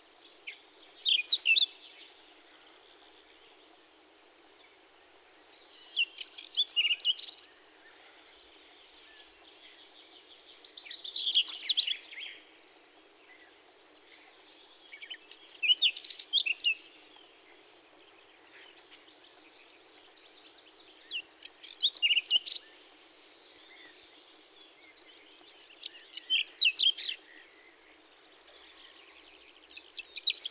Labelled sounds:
Whinchat (Saxicola rubetra)
- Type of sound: song